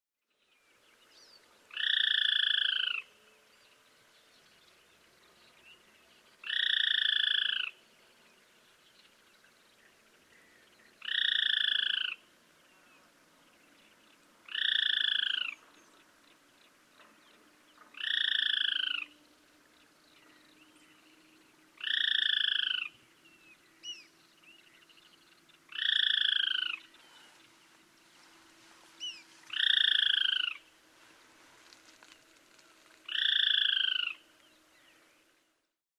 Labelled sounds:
Pale-bellied Tapaculo (Scytalopus griseicollis)
- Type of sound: call
- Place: PNN Sumapáz, laguna de Chisacá, Colombia
- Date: 2021-11-26 05:30